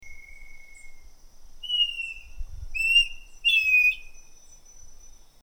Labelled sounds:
Brown-winged Schiffornis (Schiffornis turdina)
- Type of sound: song
- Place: Estação Veracruz, Porto Seguro, BA, Brazil
- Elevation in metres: 70
- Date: 2012-05-13 16:00
- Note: FNJV 30012 - Casa da Floresta